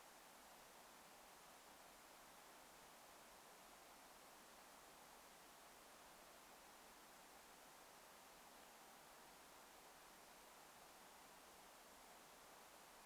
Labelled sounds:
Tawny Owl (Strix aluco)
- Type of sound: song